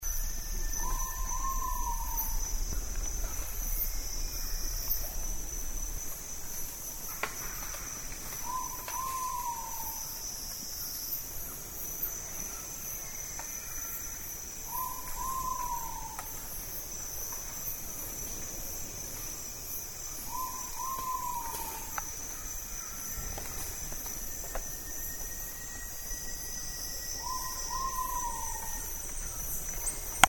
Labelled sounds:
Ivory-breasted Pitta (Pitta maxima)
- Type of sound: song
- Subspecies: maxima
- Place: Foli, Halmahera, Indonesia
- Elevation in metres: 150
- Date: 2011-08-21 06:50